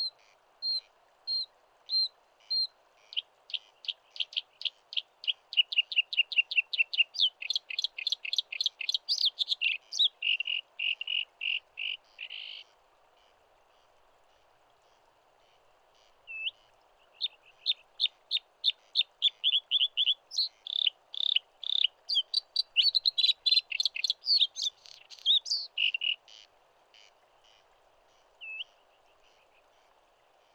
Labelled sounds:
Bluethroat (Luscinia svecica)
- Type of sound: song